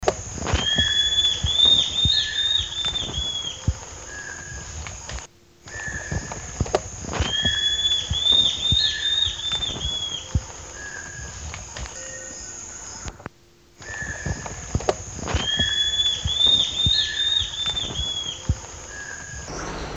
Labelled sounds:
Hairy-crested Antbird (Rhegmatorhina melanosticta)
- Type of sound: song
- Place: Amazonia Lodge, Alto Madre de Dios, Peru
- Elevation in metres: 635
- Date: 2001-08-01 08:05
- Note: Response to playback - intervals shortened